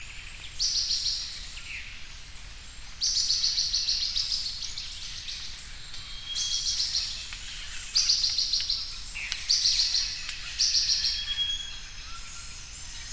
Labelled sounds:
Spot-backed Antbird (Hylophylax naevius)
- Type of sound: call
- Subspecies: ochraceus
- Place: Rio Cristalino Jungle Lodge, Mato Grosso, Brazil
- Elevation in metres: 200
- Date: 2005-07-26 10:00